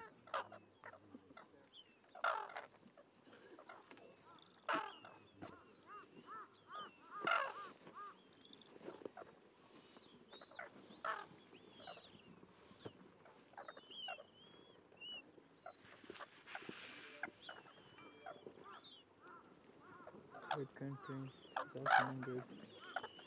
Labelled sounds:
Red-crowned Crane (Grus japonensis)
- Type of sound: call